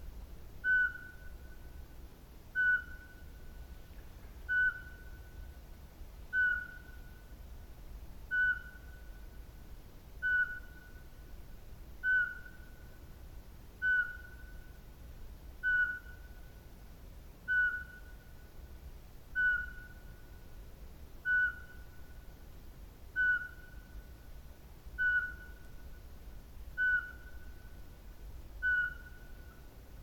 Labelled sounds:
Eurasian Pygmy Owl (Glaucidium passerinum)
- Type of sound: song